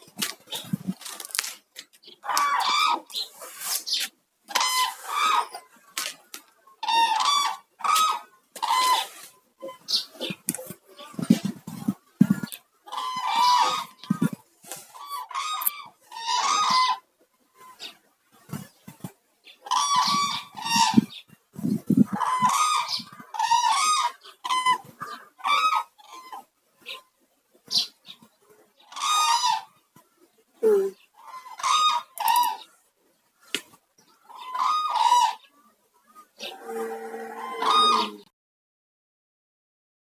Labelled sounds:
Black-necked Crane (Grus nigricollis)
- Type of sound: call